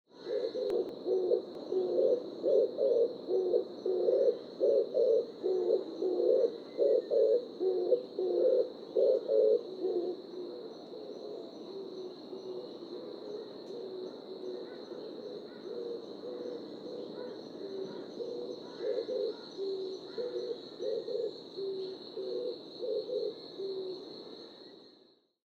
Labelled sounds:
Oriental Turtle Dove (Streptopelia orientalis)
- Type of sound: song
- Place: Banna Park, Ishigaki-jima, Japan
- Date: 2015-05-27 6:30